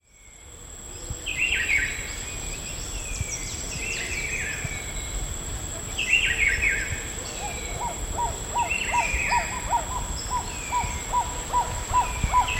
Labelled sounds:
Black-tailed Trogon (Trogon melanurus)
- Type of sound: song
- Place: Rio Grande forest reserve, Bolívar, Venezuela
- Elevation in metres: 160
- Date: 2015-02-03 00:00